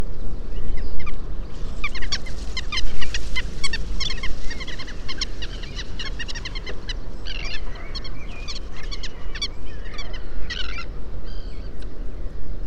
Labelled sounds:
Black-tailed Godwit (Limosa limosa)
- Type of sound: call
- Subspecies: islandica
- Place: Ladys Island Chruch (near Our lady's Island), Wexford, County Wexford, Ireland
- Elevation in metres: 10
- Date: 2022-05-15 18:30